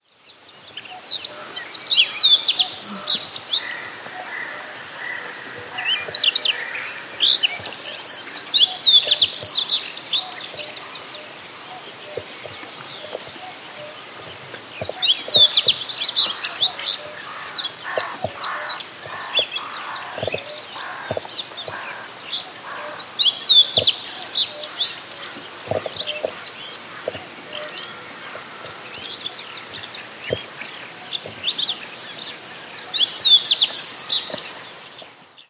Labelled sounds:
Meadow Bunting (Emberiza cioides)
- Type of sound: song
- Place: Tunka wetlands, Tunkinsky District, Buryatia, Russian Federation
- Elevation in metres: 750
- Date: 2019-06-09 05:30